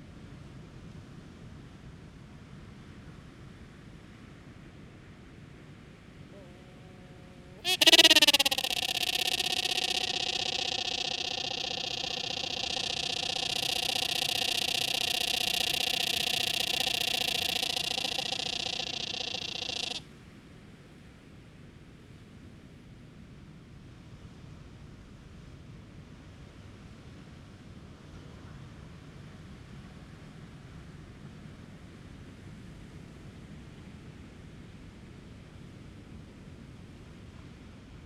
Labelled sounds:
Grey Petrel (Procellaria cinerea)
- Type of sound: song